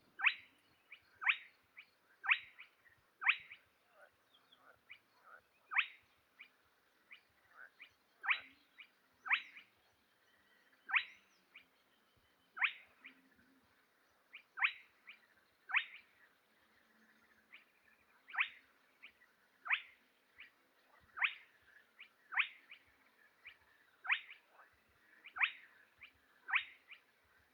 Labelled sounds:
Spotted Crake (Porzana porzana)
- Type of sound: song
- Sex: male
- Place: Zajęcze Łęgi, Świnoujście, West Pomeranian Voivodeship, Poland
- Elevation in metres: 0
- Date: 2022-06-12 00:30